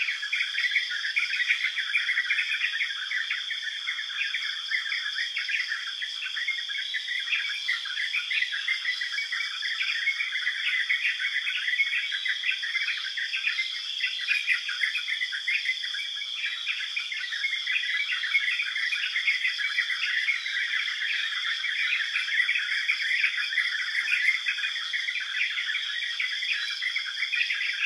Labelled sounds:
Yellow-vented Bulbul (Pycnonotus goiavier)